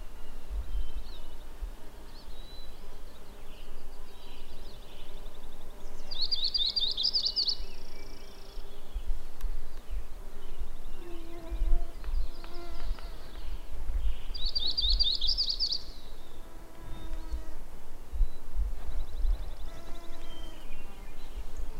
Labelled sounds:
Audubon's Warbler (Setophaga auduboni)
- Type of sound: song